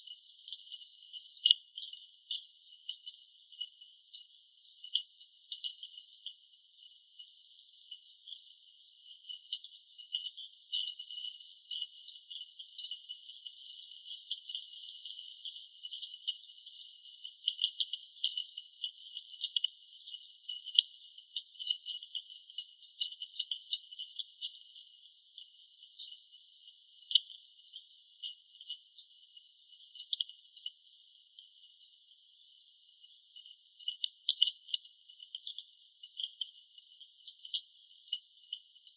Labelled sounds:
Goldcrest (Regulus regulus)
- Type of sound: call